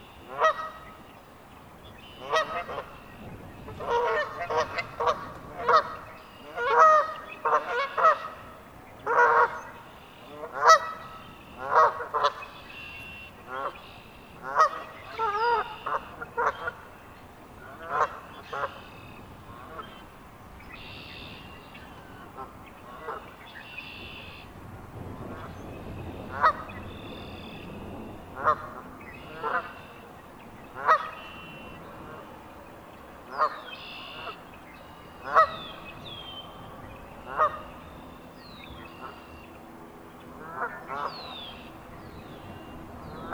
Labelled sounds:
Canada Goose (Branta canadensis)
- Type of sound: call